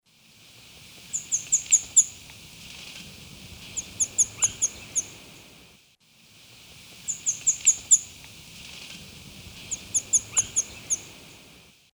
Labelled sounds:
Black-chested Mountain Tanager (Cnemathraupis eximia)
- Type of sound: flight call
- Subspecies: chloronota
- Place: Pichincha: Yanacocha, Volcán Pichincha, Ecuador
- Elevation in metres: 3500